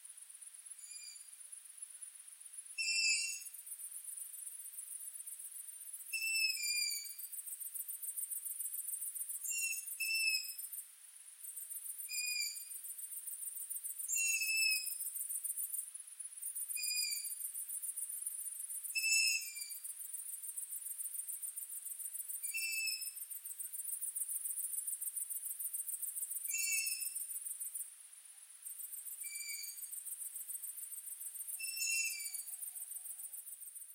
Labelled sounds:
Long-eared Owl (Asio otus)
- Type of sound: begging call